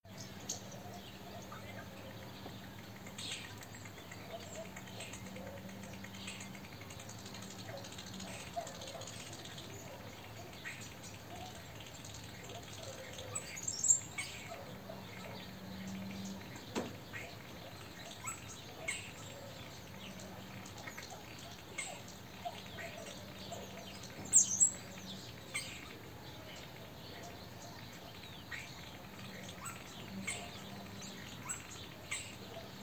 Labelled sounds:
Spotless Starling (Sturnus unicolor)
- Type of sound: song
- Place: Soto del Real, Spain
- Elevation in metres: 950
- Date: 2020-02-11 17:39